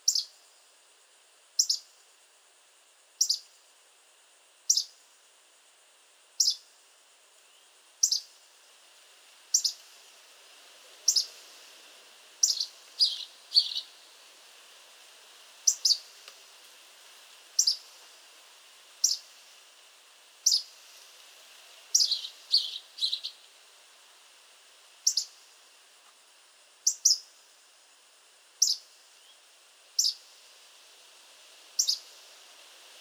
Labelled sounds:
Northern Cardinal (Cardinalis cardinalis)
- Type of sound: call